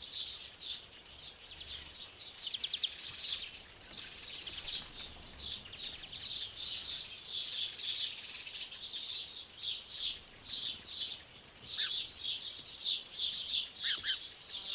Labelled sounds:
House Sparrow (Passer domesticus)